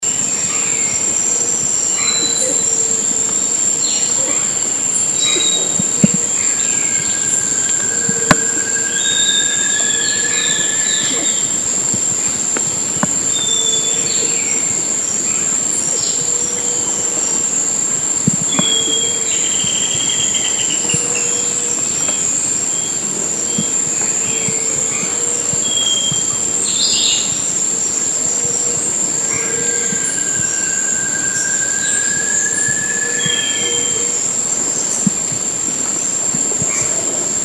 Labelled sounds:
Southern Nightingale-Wren (Microcerculus marginatus)
- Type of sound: song
- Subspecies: taeniatus
- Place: Manabí: Reserva Lalo Loor, stream, Ecuador
- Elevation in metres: 75
- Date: 2023-10-23 07:19